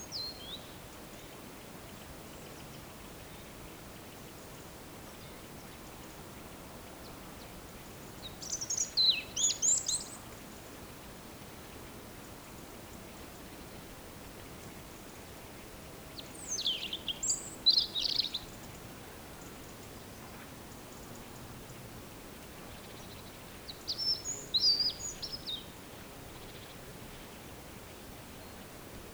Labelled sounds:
European Robin (Erithacus rubecula)
- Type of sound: song